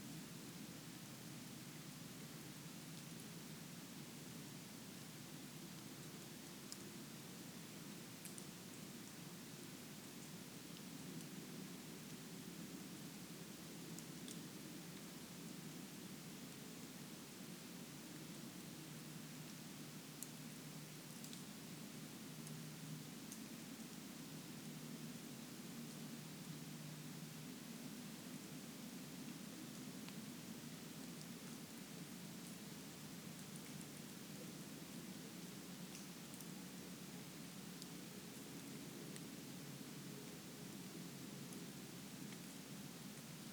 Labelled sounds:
Tawny Owl (Strix aluco)
- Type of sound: song